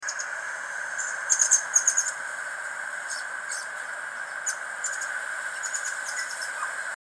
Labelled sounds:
Whitehead (Mohoua albicilla)
- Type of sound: call
- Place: Tiritiri Matangi island, Auckland, New Zealand
- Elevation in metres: -40
- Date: 2012-11-19 15:00
- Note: Several birds calling from bushes